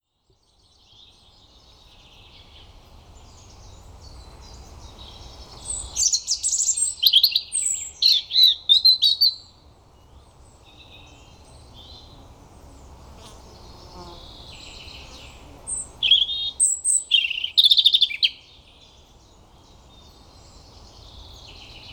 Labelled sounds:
European Robin (Erithacus rubecula)
- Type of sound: song
- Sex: male
- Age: adult
- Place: Acri, Province of Cosenza, Calabria, Italy
- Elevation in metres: 1100
- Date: 2023-06-23 11:32